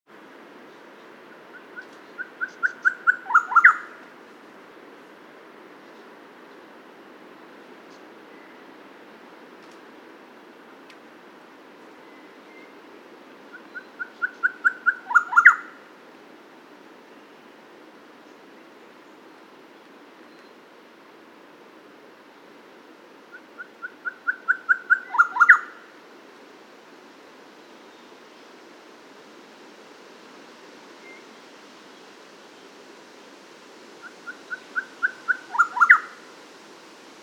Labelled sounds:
Grey Shrikethrush (Colluricincla harmonica)
- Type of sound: song
- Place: Mt Wellington, TAS, Australia
- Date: 2012-01-03 06:30